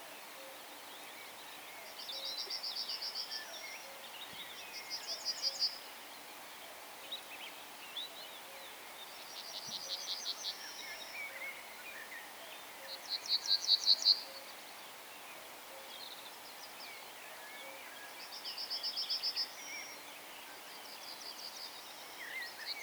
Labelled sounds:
Yellowhammer (Emberiza citrinella)
- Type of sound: song